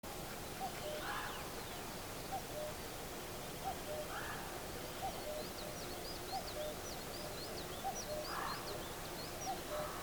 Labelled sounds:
Siberian Nuthatch (Sitta arctica)
- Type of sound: song
- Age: adult
- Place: Khonuu, Momskiy Natsional'nyy Ulus, Respublika Sakha (Yakutiya), Russian Federation
- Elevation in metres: 200
- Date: 2021-06-07 11:30
- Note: 3-4 sec